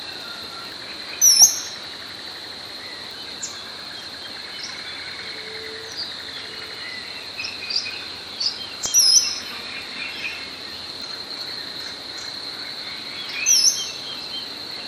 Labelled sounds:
Crested Becard (Pachyramphus validus)
- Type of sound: call
- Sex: male
- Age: adult
- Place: Parque Estadual Altamiro de Moura Pacheco, Goianápolis, Goiás, Brazil
- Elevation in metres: 800
- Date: 2021-06-15 8:05